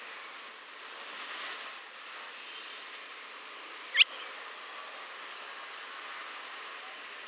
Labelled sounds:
Spotted Crake (Porzana porzana)
- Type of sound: nocturnal flight call
- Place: Plaça Vila VNG - Catalunya, Spain
- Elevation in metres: 20
- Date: 2024-04-27 03:40